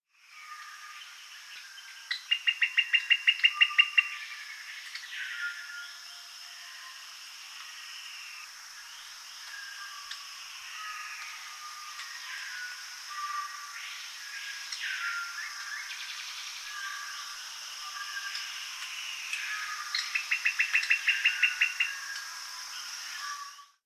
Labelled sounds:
White-cheeked Tody-Flycatcher (Poecilotriccus albifacies)
- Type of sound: song
- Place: Pantiacolla Lodge, Madre de Dios, Peru
- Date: 2009-07-29 08:00
- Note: ID certainty 100%. (Archiv. tape 546 side A track 70 seq. A)